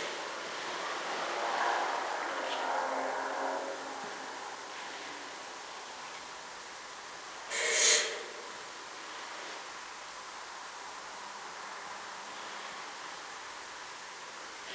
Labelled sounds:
Western Barn Owl (Tyto alba)
- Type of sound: begging call